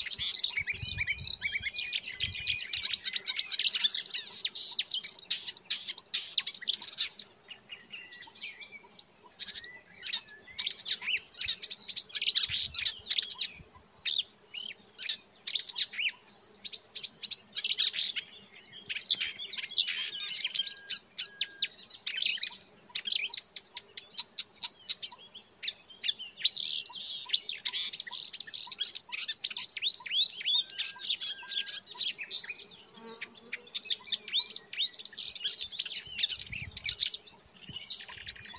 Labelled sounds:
Marsh Warbler (Acrocephalus palustris)